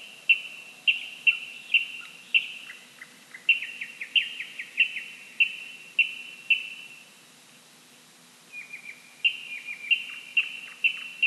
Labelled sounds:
Water Rail (Rallus aquaticus)
- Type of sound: song